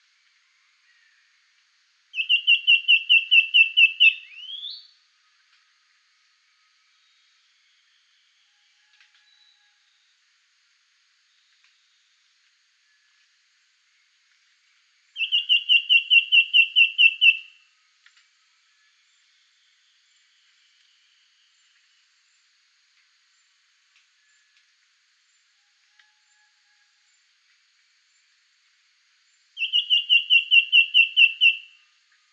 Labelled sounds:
Allpahuayo Antbird (Percnostola arenarum)
- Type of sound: song
- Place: Allpahuayo-Mishana Reserve, Loreto, Peru
- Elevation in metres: 130
- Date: 2015-05-29 08:00